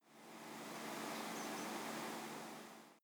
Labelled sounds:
Tree Pipit (Anthus trivialis)
- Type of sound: flight call
- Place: Cordes-sur-Ciel, Tarn, Occitanie, France
- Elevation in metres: 280
- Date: 2018-08-27 06:35